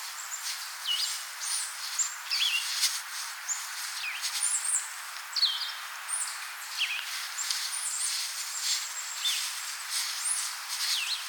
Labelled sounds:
Blue-headed Vireo (Vireo solitarius)
- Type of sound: song
- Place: Chenango Valley State Park, Broome County, New York, United States
- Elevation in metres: 300
- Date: 2015-10-11 08:00
- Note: Seven normal song clauses. Recording edited for clarity. Same bird as XC287304 (excited warble song)